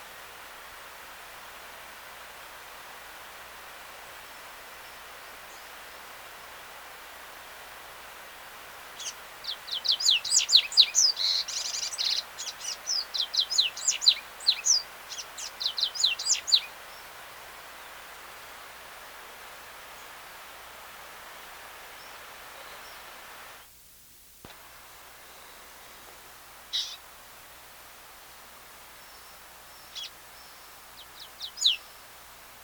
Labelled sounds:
Yellow-bellied Seedeater (Sporophila nigricollis)